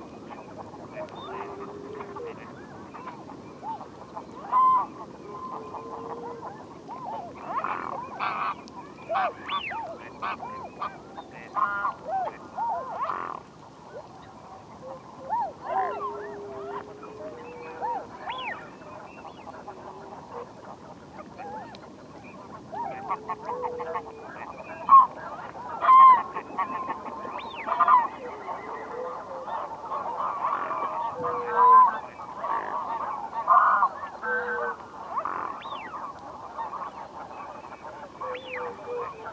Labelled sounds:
Mute Swan (Cygnus olor)